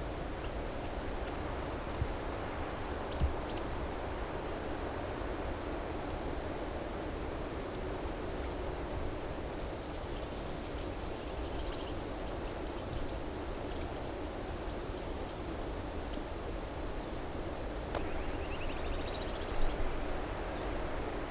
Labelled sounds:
White-chinned Thistletail (Asthenes fuliginosa)